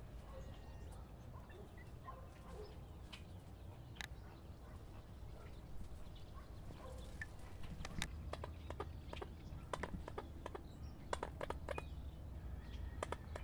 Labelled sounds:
Red-winged Blackbird (Agelaius phoeniceus)
- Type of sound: song